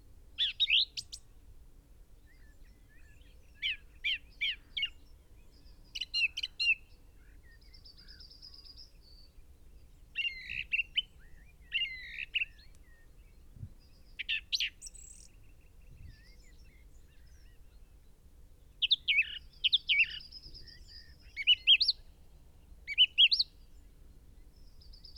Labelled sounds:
Song Thrush (Turdus philomelos)
- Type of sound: song